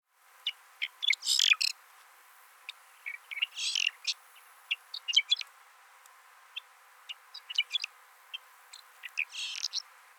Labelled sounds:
Brown Songlark (Cincloramphus cruralis)
- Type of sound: song
- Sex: male
- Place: 'Chat Alley', Euabalong, New South Wales, Australia
- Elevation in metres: 160
- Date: 2021-10-06 14:00